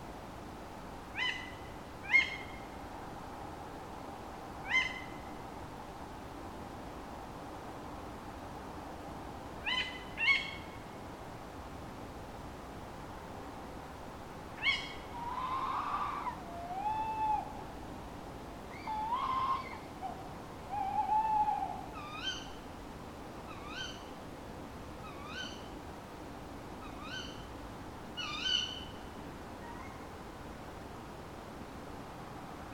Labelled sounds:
Tawny Owl (Strix aluco)
- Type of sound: call